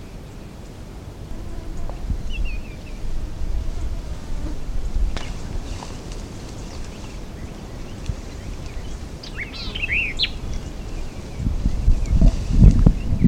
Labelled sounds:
White-eyed Vireo (Vireo griseus)
- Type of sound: song